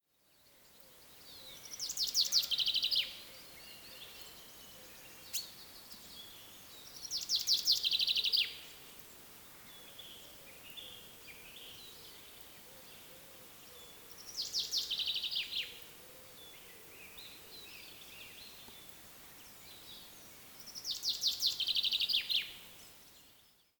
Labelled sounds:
Common Chaffinch (Fringilla coelebs)
- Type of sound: song
- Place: Gmina Dubeninki (near Boczki), Gołdap County, Warmian-Masurian Voivodeship, Poland
- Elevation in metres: 200
- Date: 2020-03-27 06:30
- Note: Temperate coniferous forest. Autonomous recorder (AudioMoth)